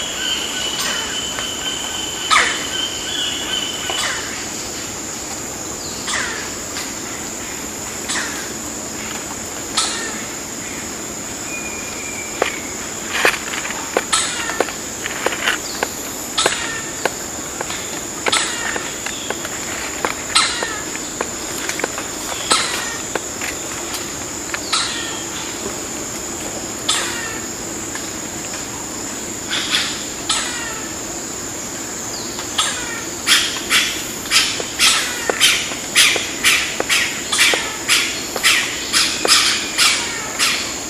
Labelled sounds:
Red-necked Woodpecker (Campephilus rubricollis)